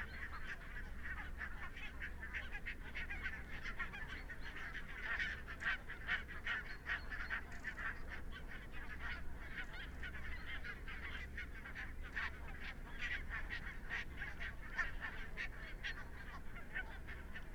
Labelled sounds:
Barnacle Goose (Branta leucopsis)